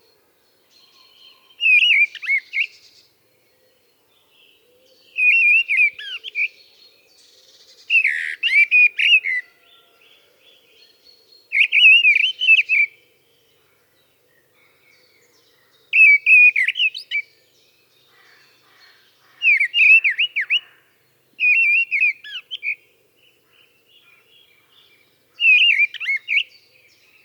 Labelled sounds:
Mistle Thrush (Turdus viscivorus)
- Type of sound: song